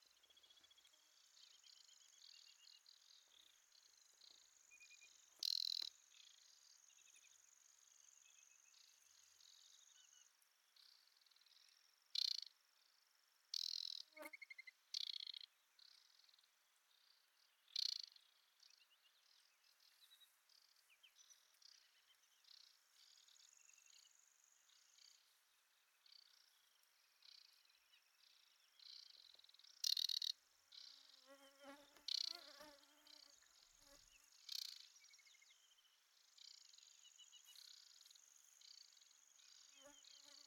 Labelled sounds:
Aquatic Warbler (Acrocephalus paludicola)
- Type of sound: song